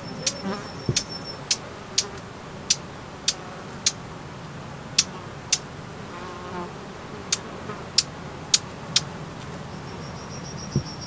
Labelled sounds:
Lesser Whitethroat (Curruca curruca)
- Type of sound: call